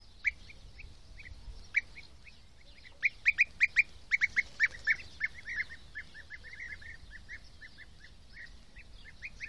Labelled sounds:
European Bee-eater (Merops apiaster)
- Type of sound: alarm call, call
- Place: Coria del Río, Sevilla, Andalucía, Spain
- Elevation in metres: 10
- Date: 2015-06-23 12:30